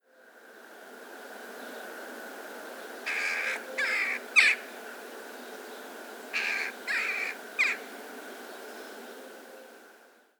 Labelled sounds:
Western Jackdaw (Coloeus monedula)
- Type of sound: flight call
- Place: Tychy Hetmańska (near Tychy), Tychy, śląskie, Poland
- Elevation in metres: 260
- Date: 2019-06-28 04:51
- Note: Urban area, high pass filter 400 Hz 48 dB, ZOOM H1